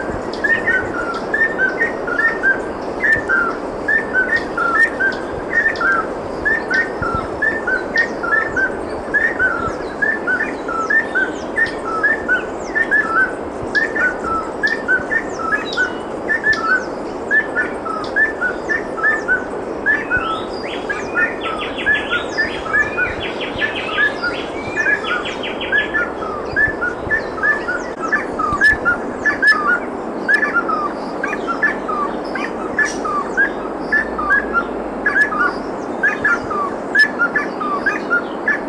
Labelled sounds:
Chestnut-headed Crake (Rufirallus castaneiceps)
- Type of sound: duet